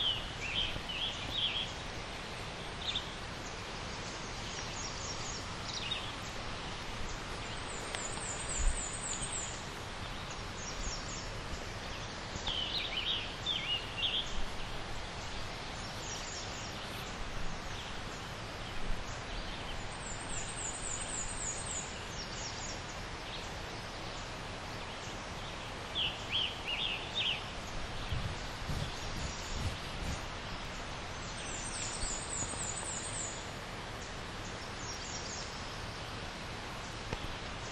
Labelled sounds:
Scarlet Tanager (Piranga olivacea)
- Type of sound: song